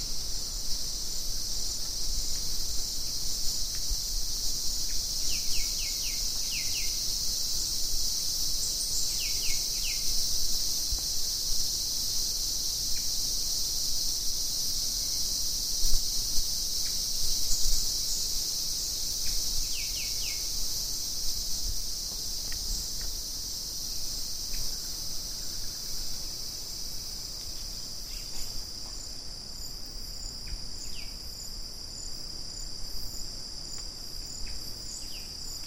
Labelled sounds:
Northern Golden Bulbul (Hypsipetes longirostris)
- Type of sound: song